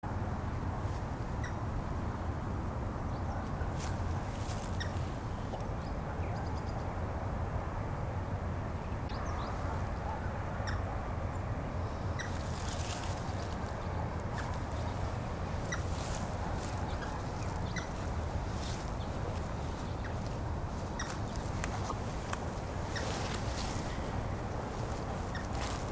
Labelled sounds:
Grey-headed Woodpecker (Picus canus)
- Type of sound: call
- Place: Cheboksary, gorod Cheboksary, Chuvashia, Russian Federation
- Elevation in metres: 150
- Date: 2013-11-03 11:00